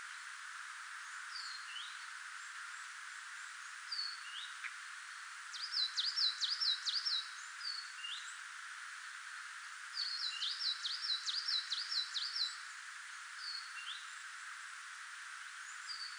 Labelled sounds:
Coal Tit (Periparus ater)
- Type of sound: song